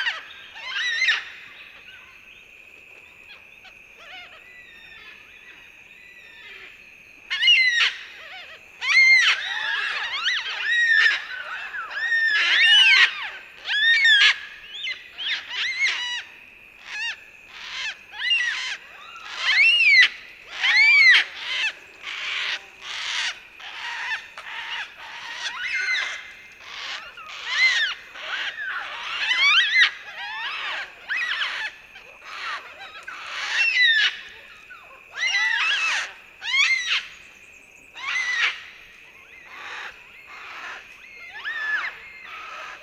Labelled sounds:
Yellow-tailed Black Cockatoo (Zanda funerea)
- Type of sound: call